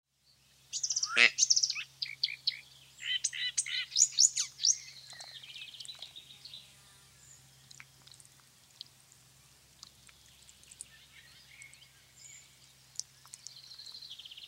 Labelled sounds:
Gadwall (Mareca strepera)
- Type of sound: call
- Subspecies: strepera
- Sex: male
- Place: Lümanda vald, Saaremaa, Estonia
- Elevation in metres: 0
- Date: 2017-06-09 12:52
- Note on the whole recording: Gusty winds Recorded from webcam Beaver (Kobras), Lümanda vald, Saaremaa, Estonia